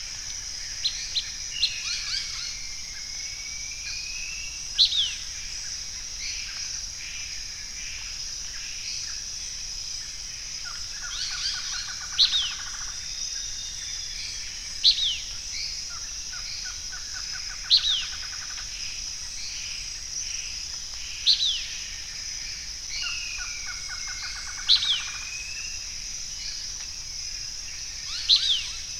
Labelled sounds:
Blackish Pewee (Contopus nigrescens)
- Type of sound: call, song
- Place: Carajás, Aguas Claras area, Pará, Brazil
- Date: 2005-01-21 06:45
- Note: ID certainty 100%. (Archiv. tape 357 side A track 16 seq. C)